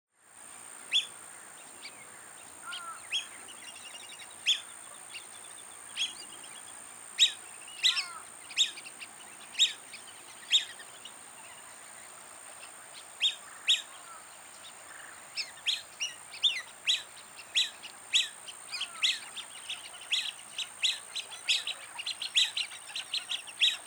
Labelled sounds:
Black-bellied Whistling Duck (Dendrocygna autumnalis)
- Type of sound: call
- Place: Orlando Wetlands, Christmas, Orange County, Florida, United States
- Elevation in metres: 0
- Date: 2014-03-23 11:00
- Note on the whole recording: calling from ten birds in marsh